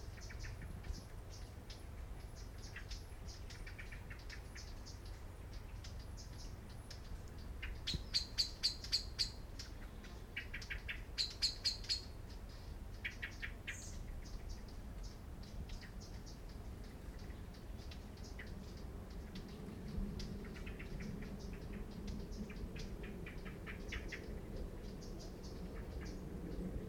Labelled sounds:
Common Blackbird (Turdus merula)
- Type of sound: alarm call